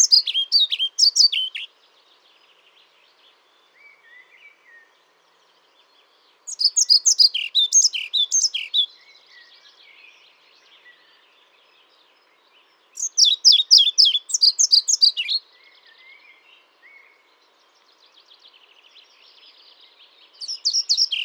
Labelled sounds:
European Pied Flycatcher (Ficedula hypoleuca)
- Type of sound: song